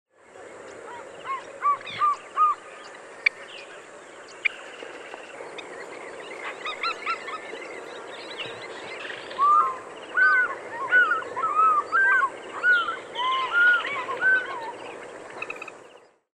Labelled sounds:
African Fish Eagle (Haliaeetus vocifer)
- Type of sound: call
- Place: Mahango Game reserve, Namibia
- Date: 2016-11-21 8:00